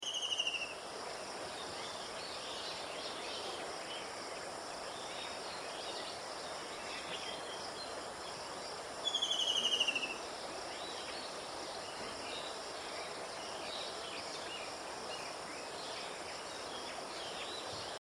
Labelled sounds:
White-throated Kingfisher (Halcyon smyrnensis)
- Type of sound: call
- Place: Bidhan Park, Durgapur, Bardhaman, West Bengal, India
- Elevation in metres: 80
- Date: 2013-10-18 7:13
- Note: Canon PS SX150IS